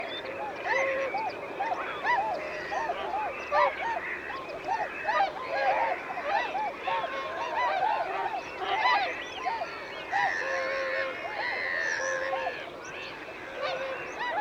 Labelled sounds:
Tundra Swan (Cygnus columbianus)
- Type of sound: call, song
- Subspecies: bewickii
- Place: Arrondissement de Bar-sur-Aube (near Radonvilliers), Aube, Grand Est, France
- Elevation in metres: 140
- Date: 2022-01-01 08:00